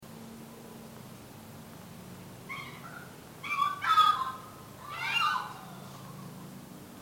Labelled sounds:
Orange-footed Scrubfowl (Megapodius reinwardt)
- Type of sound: song
- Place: East Point, Darwin Municipality, Northern Territory, Australia
- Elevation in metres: 20
- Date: 2022-06-12 08:00
- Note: A bird making a drawn out crowing call